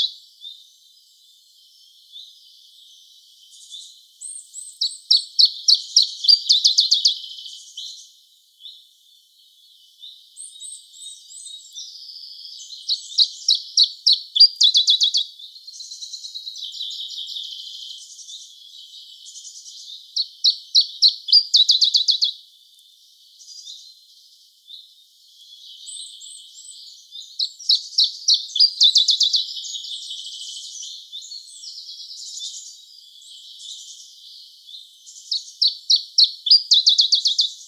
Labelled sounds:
Iberian Chiffchaff (Phylloscopus ibericus)
- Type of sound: song